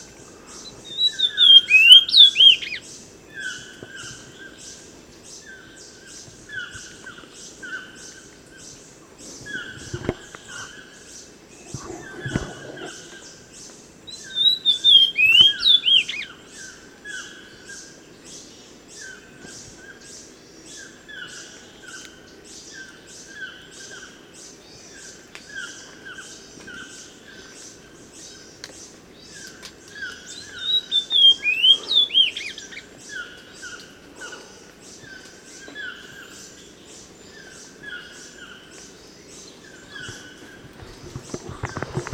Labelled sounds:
Indigotykknebb (Cyanocompsa cyanoides)
- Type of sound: song